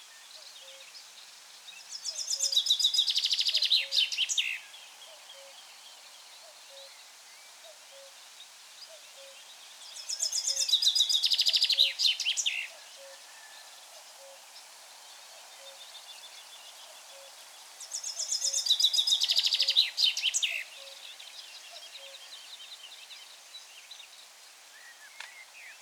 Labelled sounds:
Common Chaffinch (Fringilla coelebs)
- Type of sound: song